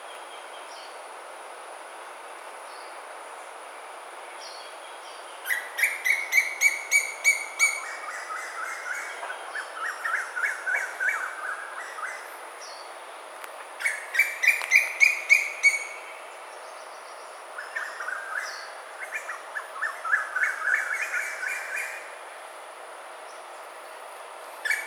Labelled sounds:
Asian Koel (Eudynamys scolopaceus)